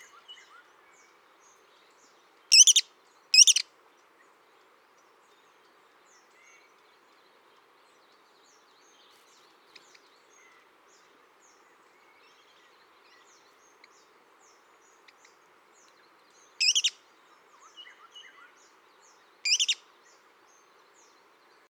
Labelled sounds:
Serra do Mar Tyrannulet (Phylloscartes difficilis)
- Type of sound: song